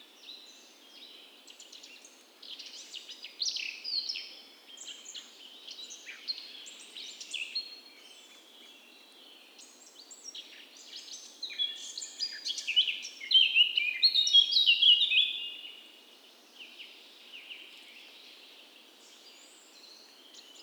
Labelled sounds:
Eurasian Blackcap (Sylvia atricapilla)